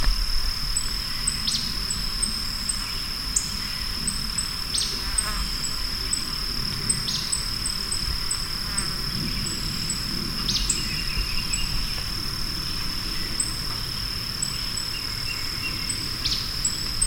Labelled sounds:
Acadian Flycatcher (Empidonax virescens)
- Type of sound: call
- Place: Andersonville, Anderson County, Tennessee, United States
- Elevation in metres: 280
- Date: 2019-05-17 09:30